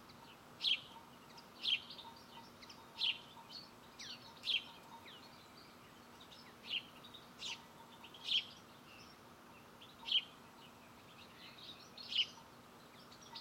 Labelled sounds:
House Sparrow (Passer domesticus)